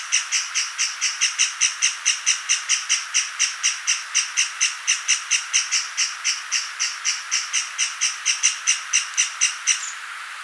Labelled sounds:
Beautiful Sibia (Heterophasia pulchella)
- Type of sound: alarm call, call
- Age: adult
- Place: Mid Elevation, Mishmi Hills, Arunachal Pradesh, India
- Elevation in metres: 1900
- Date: 2024-02-07 11:30